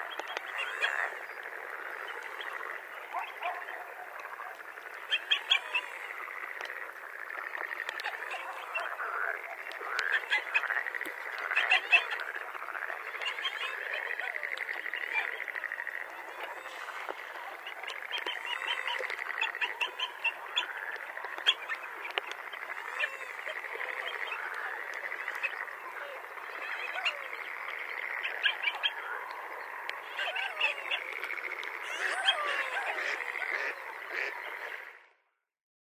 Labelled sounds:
Common Pochard (Aythya ferina)